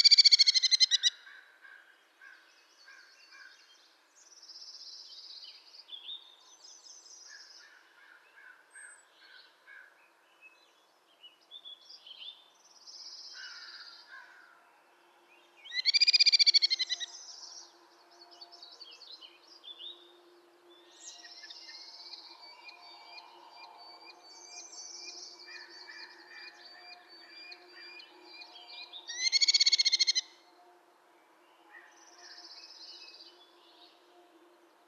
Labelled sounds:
Merlin (Falco columbarius)
- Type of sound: call